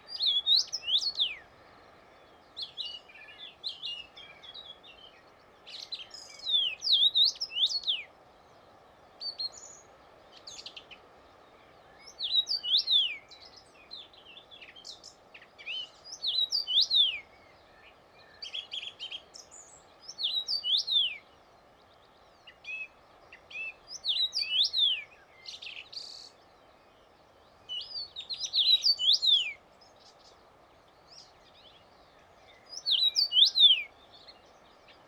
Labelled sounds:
Common Rosefinch (Carpodacus erythrinus)